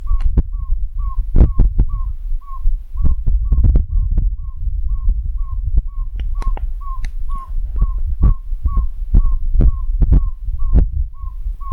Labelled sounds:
Unspotted Saw-whet Owl (Aegolius ridgwayi)
- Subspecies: ridgwayi